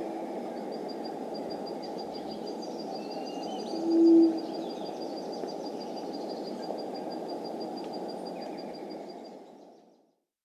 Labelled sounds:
White-throated Quail-Dove (Zentrygon frenata)
- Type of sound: song